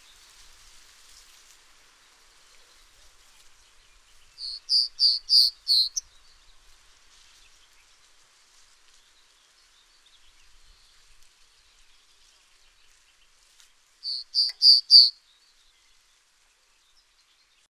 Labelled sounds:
Yellowhammer (Emberiza citrinella)